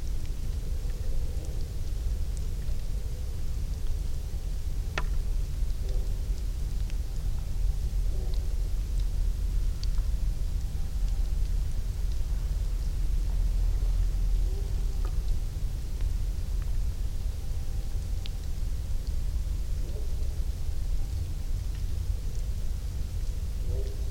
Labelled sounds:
Ural Owl (Strix uralensis)
- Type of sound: song